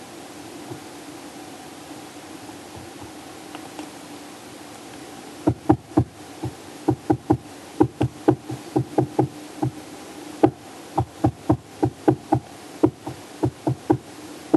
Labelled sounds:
Black Woodpecker (Dryocopus martius)
- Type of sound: drumming